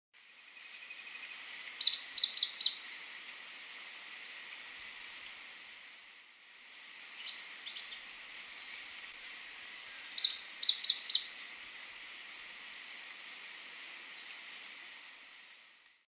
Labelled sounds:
Ornate Flycatcher (Myiotriccus ornatus)
- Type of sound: call, song
- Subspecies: stellatus
- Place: Esmeraldas: El Cristal Alto, Río Pachamama valley, Ecuador
- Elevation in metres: 1250
- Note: Moore et al. 2013: Bird Sounds of Ecuador DVD Iin response to a vocalizing neighbor. Interval shortened